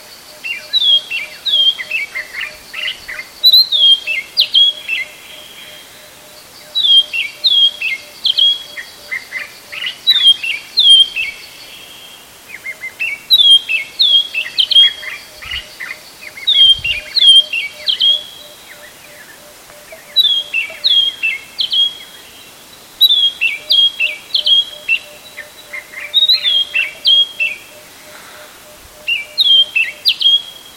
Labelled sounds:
White-browed Scrub Robin (Cercotrichas leucophrys)
- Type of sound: song
- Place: Graaff-Reinet, Western District, Eastern Cape, South Africa
- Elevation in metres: 950
- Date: 2019-01-08 08:30